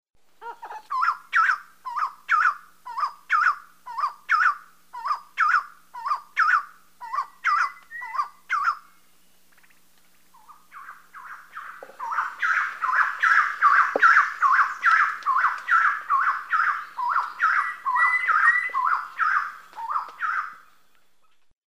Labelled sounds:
Dark-backed Wood Quail (Odontophorus melanonotus)
- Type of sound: song
- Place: Pichincha: Mindo area, Ecuador
- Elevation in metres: 1400
- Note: Moore et al. 2013: Bird Sounds of Ecuador DVD. 2 birds